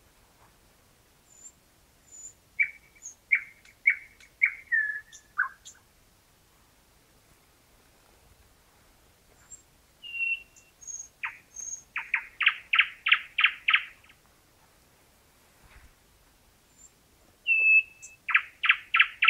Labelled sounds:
Thrush Nightingale (Luscinia luscinia)
- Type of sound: song